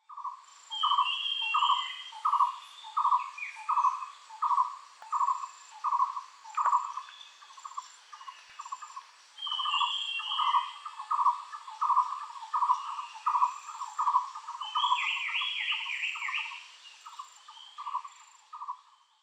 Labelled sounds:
Brown-cheeked Fulvetta (Alcippe poioicephala)
- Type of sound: song
- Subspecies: alearis
- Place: Tad Thong, Luang Prabang, Luang Prabang Province, Laos
- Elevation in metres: 440
- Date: 2021-04-07 08:00
- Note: Not seen, in forest undergrowth; not 100% certain